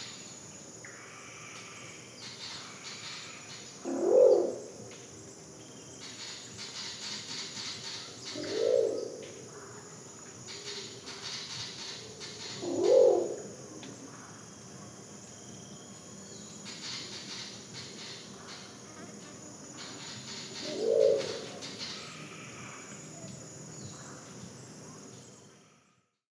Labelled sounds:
Spice Imperial Pigeon (Ducula myristicivora)
- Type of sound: song